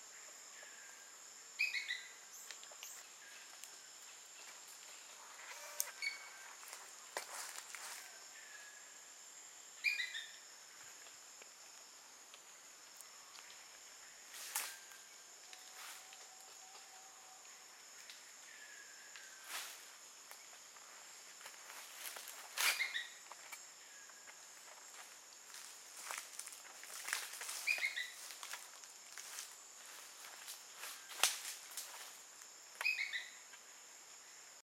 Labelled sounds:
Boat-billed Tody-Tyrant (Hemitriccus josephinae)
- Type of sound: call